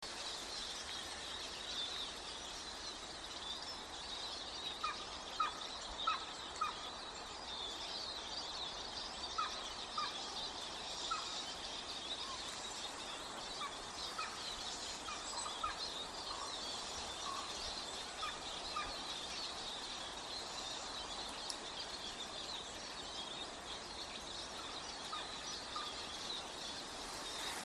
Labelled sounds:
Eurasian Siskin (Spinus spinus)
- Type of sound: song
- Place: Margem do Rio Minho, Vila Nova de Cerveira, Viana do Castelo, Portugal
- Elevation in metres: 0
- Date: 2019-02-02 12:41